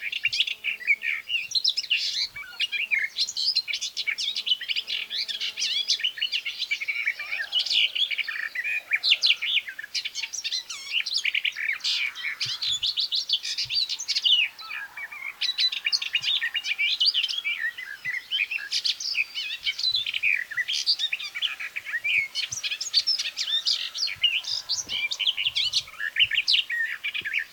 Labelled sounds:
Garden Warbler (Sylvia borin)
- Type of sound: song